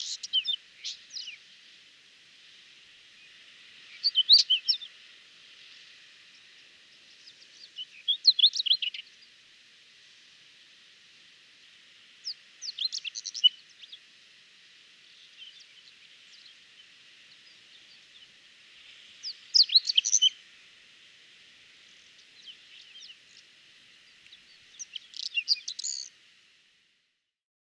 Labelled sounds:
Whinchat (Saxicola rubetra)
- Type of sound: song